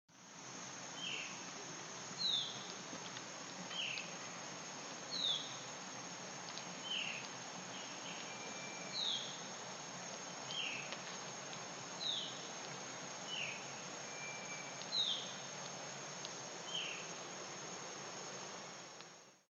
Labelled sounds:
Brown-chested Alethe (Chamaetylas poliocephala)
- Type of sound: song
- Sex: male
- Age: adult
- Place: Yale River trail (KM2 from Rondo), Shinyalu, Kakamega County, Kenya
- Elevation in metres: 1600
- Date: 2019-11-26 08:30
- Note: Filtered by James Bradley. Recorded in dense riverine bush, along trail along the Yala tributary heading south from Rondo Retreat. Bird perched close by